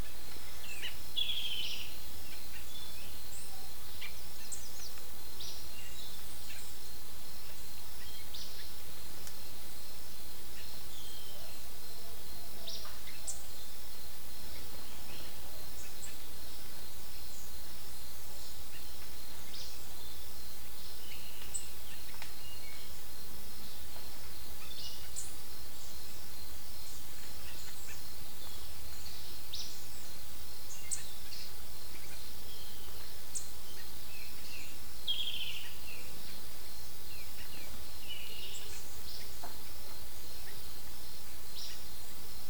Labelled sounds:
Golden-faced Tyrannulet (Zimmerius chrysops)
- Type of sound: dawn song, song
- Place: Parque Regional Barbas-Bremen, Filandia, Quindio. Sector Bremen-La Popa, Colombia
- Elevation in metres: 1800
- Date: 2007-11-12 07:40